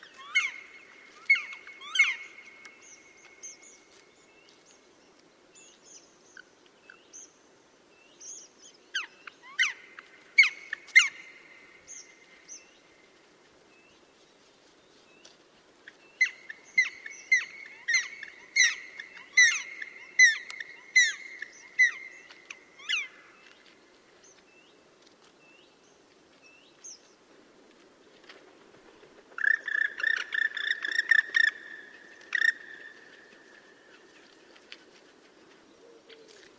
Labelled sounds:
Black Woodpecker (Dryocopus martius)
- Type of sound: call